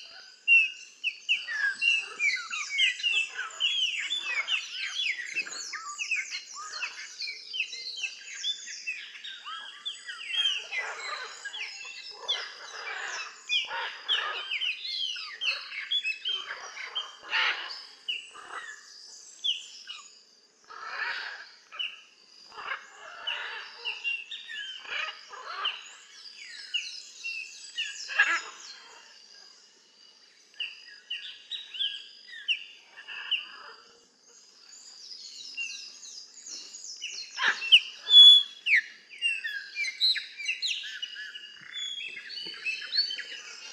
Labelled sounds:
Blue-and-yellow Macaw (Ara ararauna)
- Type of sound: call